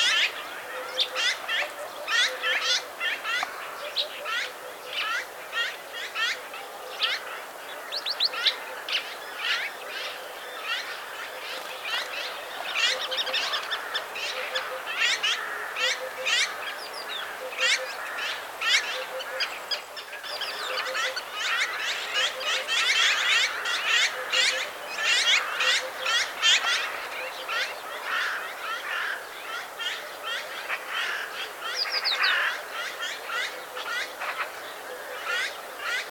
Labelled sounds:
Azure-winged Magpie (Cyanopica cyanus)
- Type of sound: call